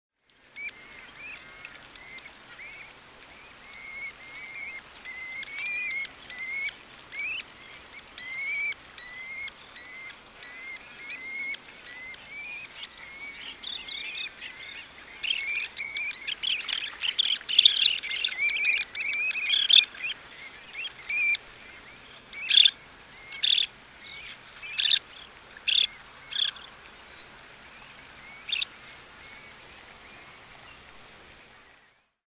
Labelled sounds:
Baird's Sandpiper (Calidris bairdii)
- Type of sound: call, flight call
- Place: Twin Lakes Golf Course, Willcox, Arizona, United States
- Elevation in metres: 1300
- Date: 2019-08-01 13:59
- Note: a pair had a stand-off, then interaction, and then one flew away calling in flight